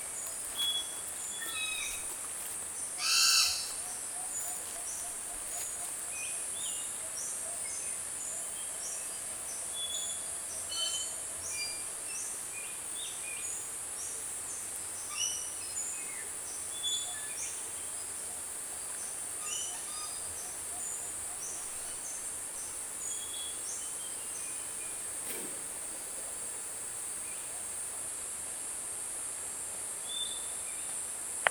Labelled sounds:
Blue-crowned Racket-tail (Prioniturus discurus)
- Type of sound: call